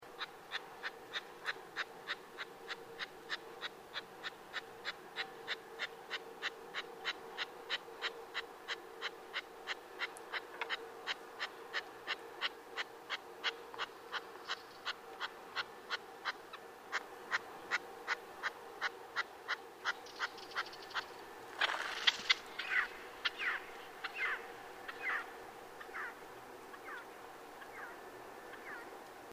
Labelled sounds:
Red-legged Partridge (Alectoris rufa)
- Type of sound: alarm call, call
- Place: Bellaguarda, Les Solanes, Les Garrigues, Catalunya, Spain
- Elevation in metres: 650
- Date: 2016-08-19 09:51
- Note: Call of a bird in a dense shrubland finally alarm call in flight